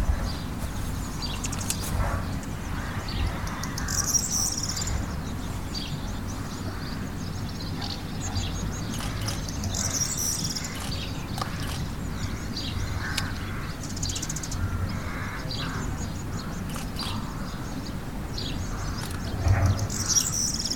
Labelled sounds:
Corn Bunting (Emberiza calandra)
- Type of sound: song